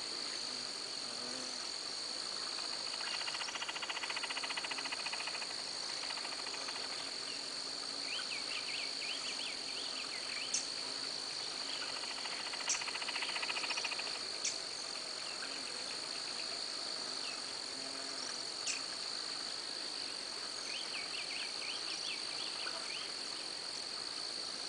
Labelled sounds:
Red-and-white Crake (Laterallus leucopyrrhus)
- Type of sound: song